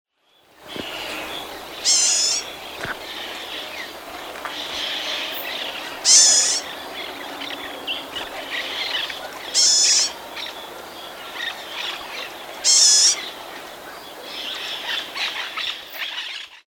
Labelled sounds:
White-lored Gnatcatcher (Polioptila albiloris)
- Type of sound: call
- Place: El Astillero Lo De China, Guatemala
- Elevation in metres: 350
- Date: 2009-08-20
- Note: breeding-plumaged male calling with female nearby